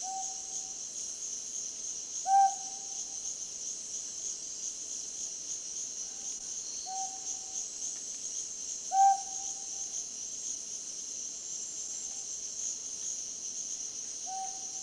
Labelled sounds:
Pemba Scops Owl (Otus pembaensis)
- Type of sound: song